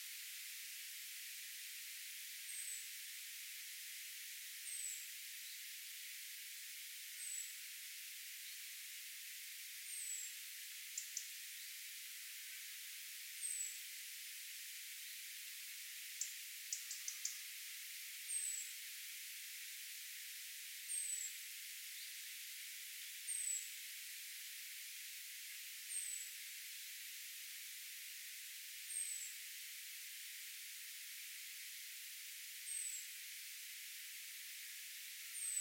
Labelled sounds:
European Robin (Erithacus rubecula)